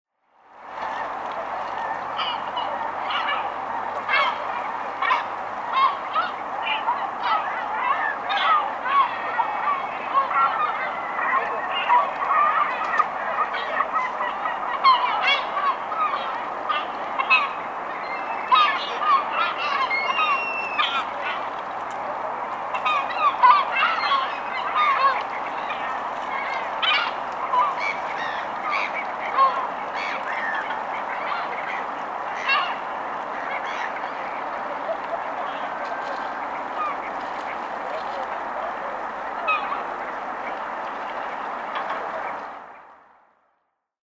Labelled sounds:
European Herring Gull (Larus argentatus)
- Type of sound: flight call, nocturnal flight call
- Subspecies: argentatus
- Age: adult, juvenile
- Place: Middle Vistula, Łomianki, Warsaw, Poland
- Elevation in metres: 80
- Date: 2021-02-20 20:00
- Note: Night migration by the moon over the river from inland wintering ground to the north breeding places